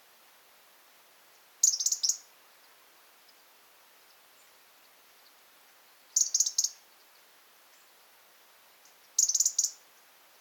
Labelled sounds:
European Robin (Erithacus rubecula)
- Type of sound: call